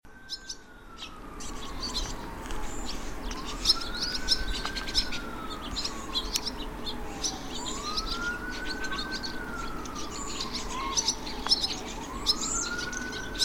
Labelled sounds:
Barn Swallow (Hirundo rustica)
- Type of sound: adults and juveniles Recorded on a Marantz PMD661 recorder using a Sennheiser ME66 microphone. playback-used:no